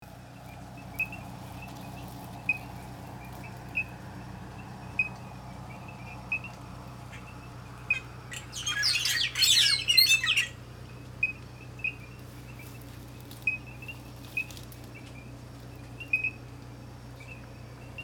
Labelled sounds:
Golden-tufted Mountain Grackle (Macroagelaius imthurni)
- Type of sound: song
- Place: La Escalera, Bolívar, Venezuela
- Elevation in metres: 1400
- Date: 2014-04-07 18:00
- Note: a couple of birds singing and the last forest area of La Escalera before reaching the Gran Sabana